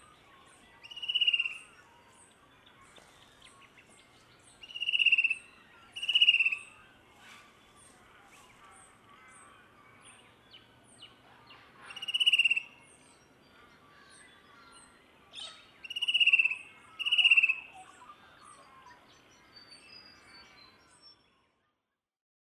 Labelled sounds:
Fan-tailed Cuckoo (Cacomantis flabelliformis)
- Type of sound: song